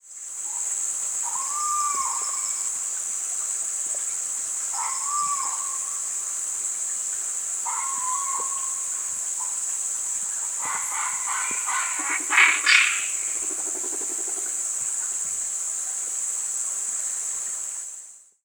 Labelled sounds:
Marail Guan (Penelope marail)
- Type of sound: alarm call, call, drumming
- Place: Roura, Beauséjour, French Guiana
- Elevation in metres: 110
- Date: 2022-04-12 06:00
- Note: At dawn